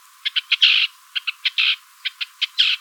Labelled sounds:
Woodchat Shrike (Lanius senator)
- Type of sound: mimicry/imitation, song
- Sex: male
- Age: adult
- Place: Vitrolles, Bouches-du-Rhône, Provence-Alpes-Côte d'Azur, France
- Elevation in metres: 180
- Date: 2020-05-25 06:30
- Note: Bass cut 1000 Hz. Red-legged Partridge imitation